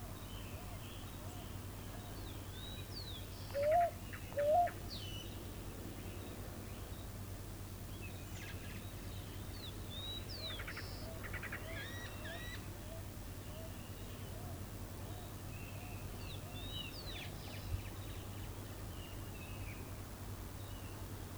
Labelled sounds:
Picui Ground Dove (Columbina picui)
- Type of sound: call